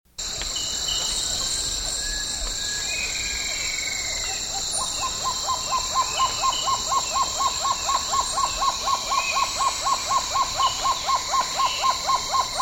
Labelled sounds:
Black-tailed Trogon (Trogon melanurus)